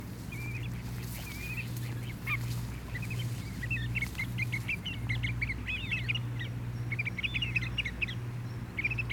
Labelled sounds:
Common Ringed Plover (Charadrius hiaticula)
- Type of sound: call
- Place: Vorpommern-Greifswald (near Peenemünde), Mecklenburg-Vorpommern, Germany
- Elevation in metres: 0
- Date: 2023-09-24 07:32